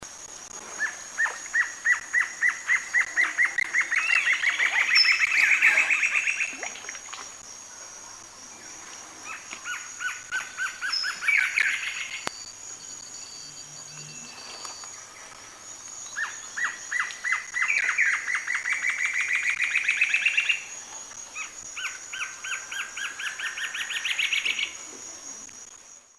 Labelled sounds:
Black-crested Antshrike (Sakesphorus canadensis)
- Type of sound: duet, song
- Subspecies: loretoyacuensis
- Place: Anavilhanas Archipelago, Brazil
- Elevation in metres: 16
- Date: 2001-07-01 06:48
- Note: Edge of flooded igapó forest